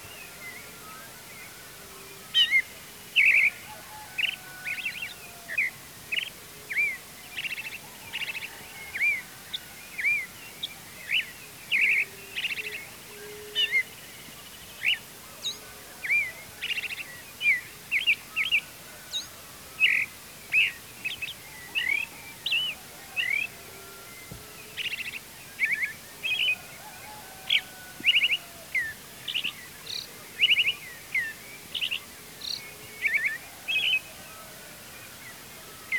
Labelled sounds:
Creamy-bellied Thrush (Turdus amaurochalinus)
- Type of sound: song